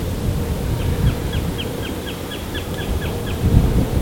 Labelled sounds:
Northern Goshawk (Accipiter gentilis)
- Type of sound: call
- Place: Barão de São João, Lagos, Faro, Portugal
- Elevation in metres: 190
- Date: 2016-10-03 16:00